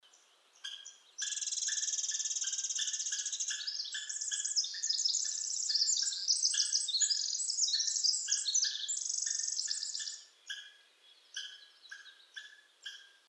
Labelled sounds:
Pacific Wren (Troglodytes pacificus)
- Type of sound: song
- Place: Purden Lake Provincial Park, British Columbia, Canada
- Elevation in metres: 800
- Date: 2014-06-26 06:00
- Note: 4th recording of this individual